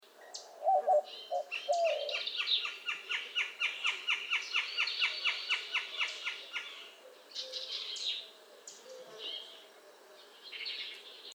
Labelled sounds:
Gila Woodpecker (Melanerpes uropygialis)
- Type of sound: call
- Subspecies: uropygialis
- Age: adult
- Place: San Bernardino National Wildlife Refuge, Cochise County, Arizona, United States
- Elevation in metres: 1100
- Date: 2020-05-31 08:28
- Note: slow call